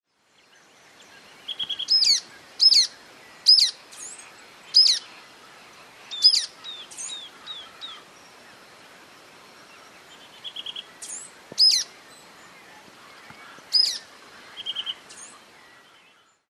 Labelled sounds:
Social Flycatcher (Myiozetetes similis)
- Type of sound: call
- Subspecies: grandis
- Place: Carretera El Cisne - Ambocas, Loja, Ecuador
- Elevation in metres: 1600
- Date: 2010-12-27 09:00